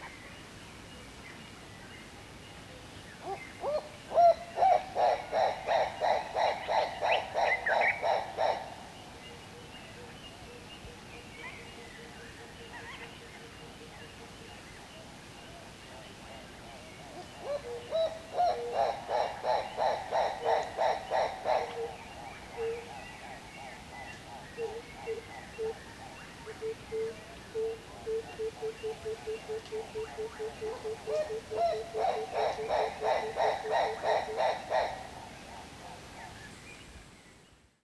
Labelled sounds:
Livingstone's Turaco (Tauraco livingstonii)